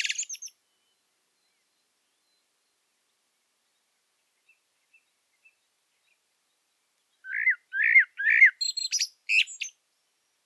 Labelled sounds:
Common Blackbird (Turdus merula)
- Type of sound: song